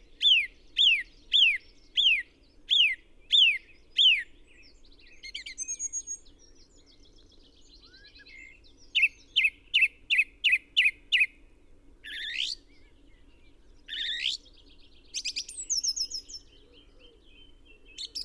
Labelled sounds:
Song Thrush (Turdus philomelos)
- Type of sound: song